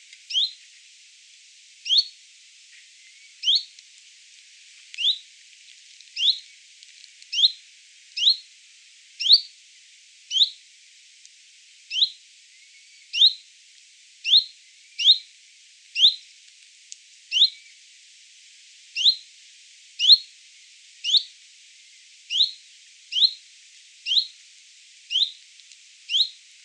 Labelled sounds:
Common Chiffchaff (Phylloscopus collybita)
- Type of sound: call
- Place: Viellenave-d'Arthez, Pyrénées-Atlantiques, Aquitaine, France
- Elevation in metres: 150
- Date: 2013-09-01 10:00